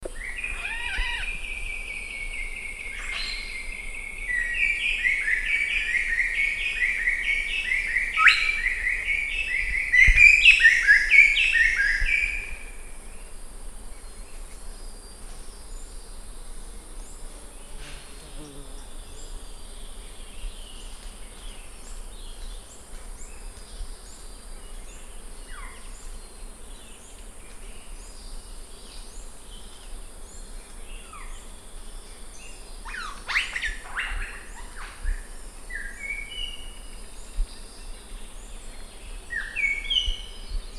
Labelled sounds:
Lesser Vasa Parrot (Coracopsis nigra)
- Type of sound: call, song
- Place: Bemanevika, Bealanana District, Mahajanga Province, Madagascar
- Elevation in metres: 1600
- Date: 2020-11-30 08:20